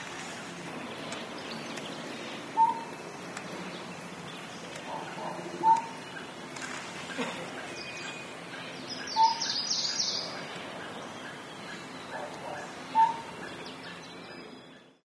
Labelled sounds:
Blue-throated Motmot (Aspatha gularis)
- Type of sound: call